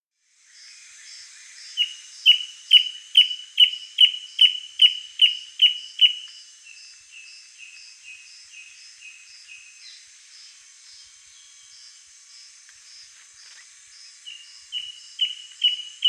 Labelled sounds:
Bamboo Antshrike (Cymbilaimus sanctaemariae)
- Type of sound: song
- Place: Amazon Manu Lodge, Madre de Dios, Peru
- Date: 2009-07-22 17:00
- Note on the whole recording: ID certainty 100%. (Archiv. tape 543 side A track 62 seq. A)